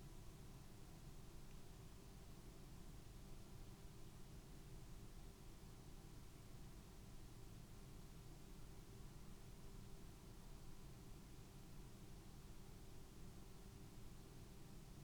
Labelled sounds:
Tawny Owl (Strix aluco)